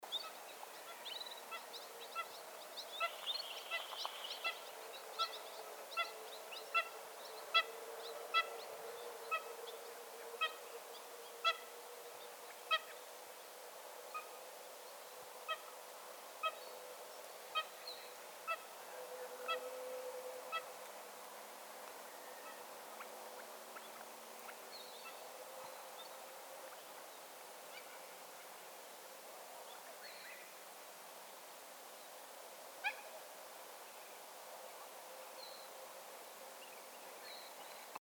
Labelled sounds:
Hamerkop (Scopus umbretta)
- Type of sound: flight call
- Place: Al Soudah Creek, السودة, Abha, Aseer Province, Saudi Arabia
- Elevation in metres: 2500
- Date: 2021-12-03 08:10